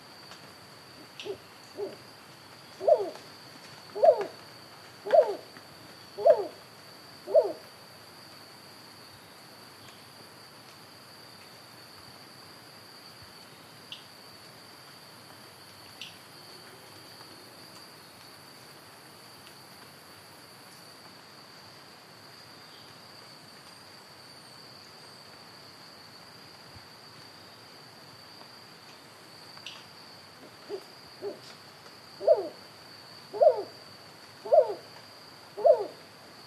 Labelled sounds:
Mottled Owl (Strix virgata)
- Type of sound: song
- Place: Mindo, Pichincha, Ecuador
- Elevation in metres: 1200
- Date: 2015-02-03 05:30